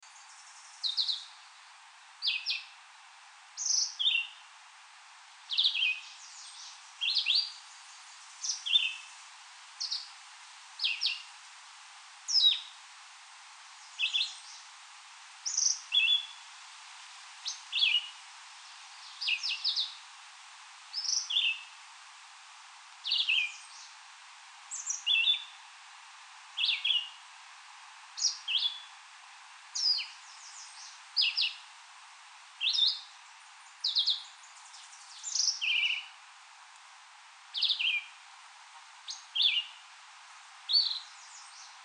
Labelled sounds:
Red-eyed Vireo (Vireo olivaceus)
- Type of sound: song
- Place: Canoe Reach, Kinbasket Lake, British Columbia, Canada
- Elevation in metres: 750
- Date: 2015-06-08 10:15